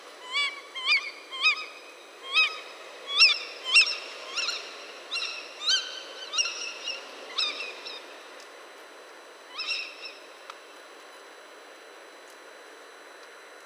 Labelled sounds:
Tawny Owl (Strix aluco)
- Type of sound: nocturnal flight call
- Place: Gap, Hautes-Alpes, Provence-Alpes-Côte d'Azur, France
- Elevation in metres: 750
- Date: 2020-04-28 23:30